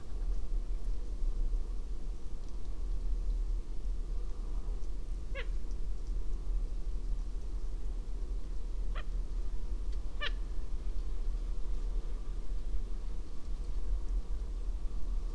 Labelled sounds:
Short-eared Owl (Asio flammeus)
- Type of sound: flight call, nocturnal flight call
- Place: Rosslare Harbour, Wexford, County Wexford, Ireland
- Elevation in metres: 20
- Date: 2023-08-23 05:00